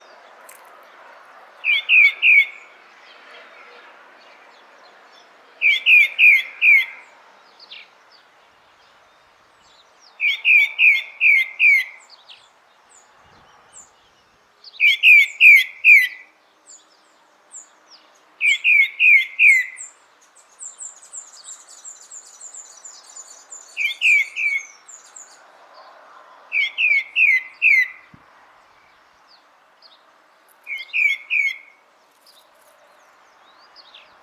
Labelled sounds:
Pale-breasted Thrush (Turdus leucomelas)
- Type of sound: song
- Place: Brotas, Brotas, São Paulo, Brazil
- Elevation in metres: 650
- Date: 2018-10-12 11:00